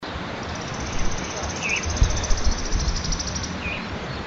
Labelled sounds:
Shiny Cowbird (Molothrus bonariensis)
- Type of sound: call
- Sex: male
- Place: São Paulo, São Paulo, São Paulo, Brazil
- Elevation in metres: 750
- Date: 2010-10-01 10:00